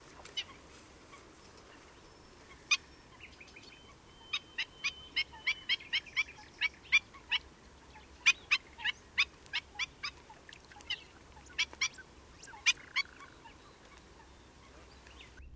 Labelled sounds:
Black-winged Stilt (Himantopus himantopus)
- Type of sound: call
- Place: etang de Vendres, France
- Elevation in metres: 0
- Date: 2002-04-18 10:30